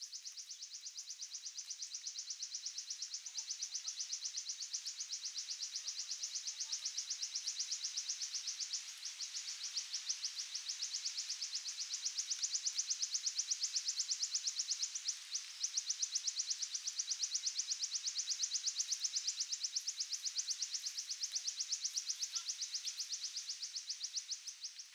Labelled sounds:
Chinese Leaf Warbler (Phylloscopus yunnanensis)
- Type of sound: call
- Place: Wanglang Nature Reserve, Sichuan, China
- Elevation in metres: 2600
- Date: 2021-07-08 11:28